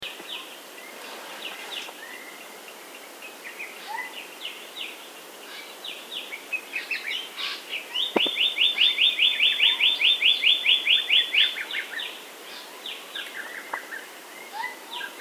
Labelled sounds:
Ashy Drongo (Dicrurus leucophaeus)
- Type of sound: song
- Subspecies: hopwoodi
- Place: Eaglenest below Bompu Camp, India
- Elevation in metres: 1000
- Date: 2013-04-30 01:57